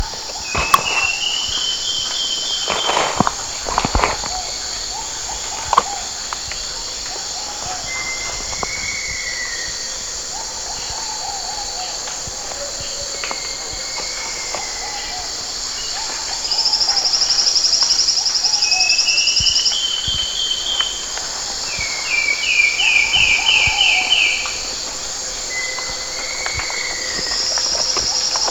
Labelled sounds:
Sooty Antbird (Percnostola fortis)
- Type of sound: song
- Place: Sacha Lodge, Rio Napo, Orellana, Ecuador
- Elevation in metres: 250
- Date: 1998-03-04